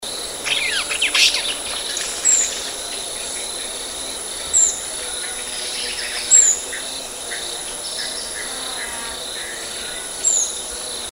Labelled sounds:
Blue-billed Malimbe (Malimbus nitens)
- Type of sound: call, song
- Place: N16 between Ekondo Titi and Mundemba, Cameroon
- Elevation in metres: 100
- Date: 2012-03-28
- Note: Two birds in thick secondary forest understory next to the road